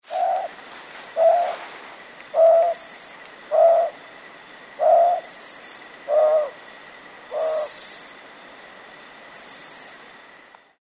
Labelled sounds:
Rufous-banded Owl (Strix albitarsis)
- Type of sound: flight call
- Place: DCS Campoalegre - Carretera entrada San Vicente, Santa Rosa de Cabal, Risaralda, Colombia
- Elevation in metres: 2600
- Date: 2019-11-10 20:00